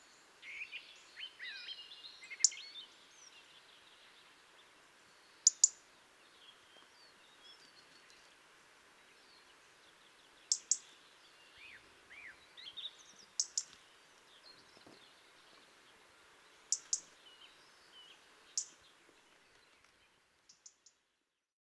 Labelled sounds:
European Robin (Erithacus rubecula)